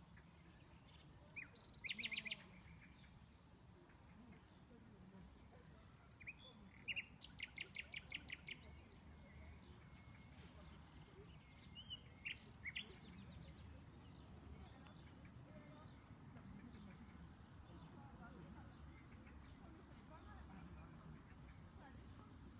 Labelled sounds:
Common Nightingale (Luscinia megarhynchos)
- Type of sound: song